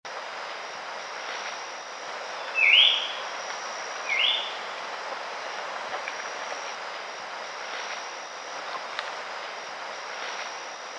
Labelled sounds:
Green-backed Robin (Pachycephalopsis hattamensis)
- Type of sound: call
- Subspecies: hattamensis
- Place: Arfak Mountains, near Mokwan Village, West Papua, Indonesia
- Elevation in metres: 1300
- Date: 2013-08-06 05:51